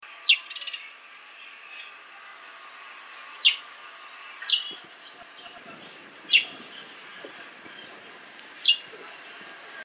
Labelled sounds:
Carmelite Sunbird (Chalcomitra fuliginosa)
- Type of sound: call
- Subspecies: aurea
- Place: Half Assini, Ghana
- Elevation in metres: 10
- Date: 2016-04-08